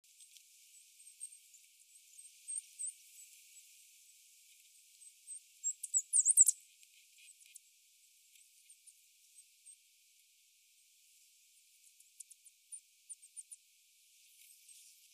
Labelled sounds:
Western Grasswren (Amytornis textilis)
- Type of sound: call, song
- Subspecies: myall
- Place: Whyalla Barson, The Corporation of the City of Whyalla, South Australia, Australia
- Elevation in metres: 70
- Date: 2017-01-24 10:00
- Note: Small party of birds foraging on slope of hill. One male performs fast reeling song. Overcast unseasonably cool day